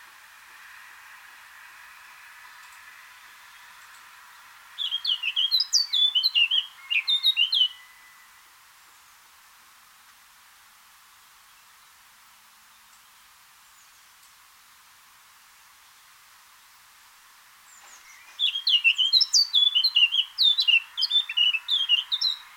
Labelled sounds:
Eurasian Blackcap (Sylvia atricapilla)
- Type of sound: song